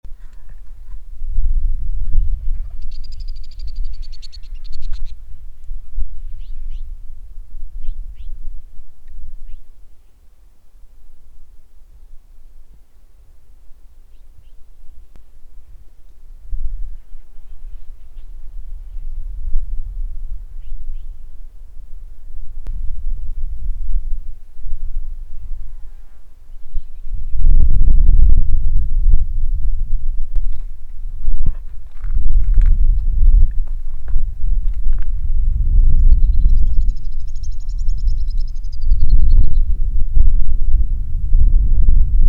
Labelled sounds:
White-throated Swift (Aeronautes saxatalis)
- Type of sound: call, flight call
- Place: Sells, Pima County, Arizona, United States
- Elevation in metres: 2100
- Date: 2018-10-28 16:30